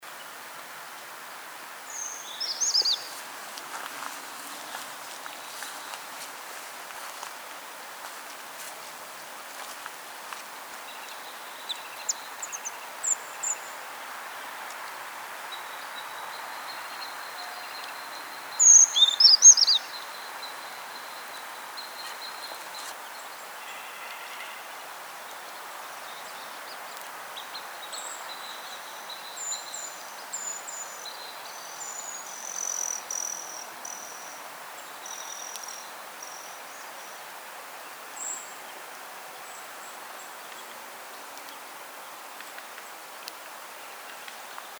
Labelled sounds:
Brown Creeper (Certhia americana)
- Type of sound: call, song
- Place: Flagstaff, Coconino, Arizona, United States
- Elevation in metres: 2100
- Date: 2013-08-24 10:00
- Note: Natural calls and song from two individuals (same as in XC146600) in Ponderosa Pine parkland. Unfortunate buzzing feedback near start of recording